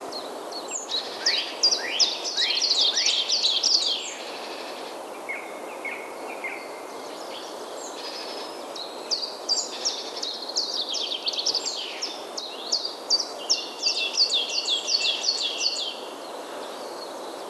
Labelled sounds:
Common Chiffchaff (Phylloscopus collybita)
- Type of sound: song
- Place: Siebentischwald, Augsburg, Bavarian Swabia, Bavaria, Germany
- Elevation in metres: 500
- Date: 2014-03-28 08:00